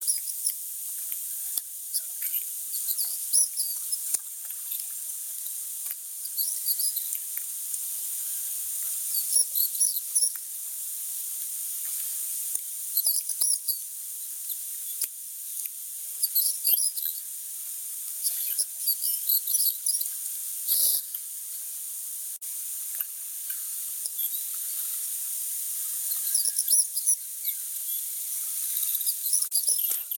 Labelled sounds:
European Stonechat (Saxicola rubicola)
- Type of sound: song
- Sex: male
- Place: Givet, Ardennes, Alsace-Champagne-Ardenne-Lorraine, France
- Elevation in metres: 110
- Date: 2016-05-07 10:39